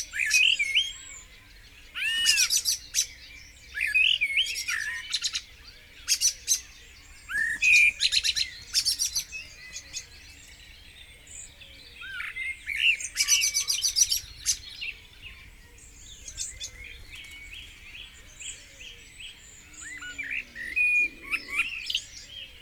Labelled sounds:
Common Blackbird (Turdus merula)
- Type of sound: song